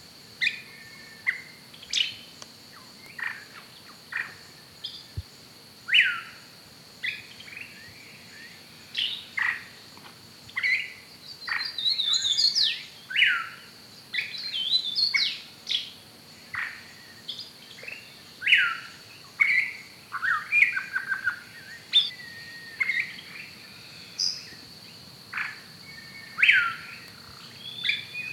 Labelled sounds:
Blue-and-white Mockingbird (Melanotis hypoleucus)
- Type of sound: song